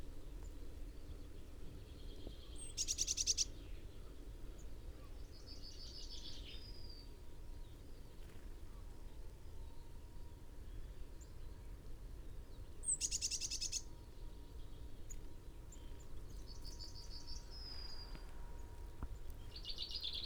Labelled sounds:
Eurasian Blue Tit (Cyanistes caeruleus)
- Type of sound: call
- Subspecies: obscurus
- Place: Ryedale District (near West Lutton), North Yorkshire, England, United Kingdom
- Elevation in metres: 90
- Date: 2023-02-23 06:56